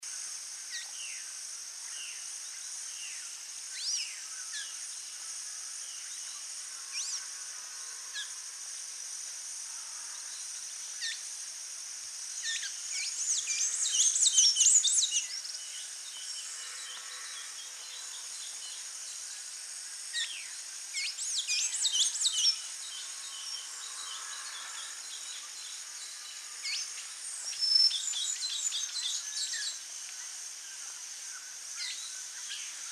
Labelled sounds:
Blue-grey Tanager (Thraupis episcopus)
- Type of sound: call, song
- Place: Igarapé Santa Rosa, Santa Rosa do Purus, Acre, Brazil
- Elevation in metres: 200
- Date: 2008-08-07 18:05
- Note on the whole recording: DCB 630-11, male and female